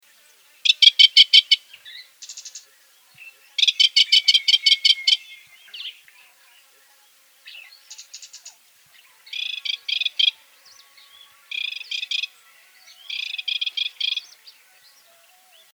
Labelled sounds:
Brown Parisoma (Curruca lugens)
- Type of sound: call?
- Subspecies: griseiventris
- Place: Parisoma site, Sanetti Plateau, Bale Mnts, Oromia, Ethiopia
- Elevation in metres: 3300
- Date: 2015-12-15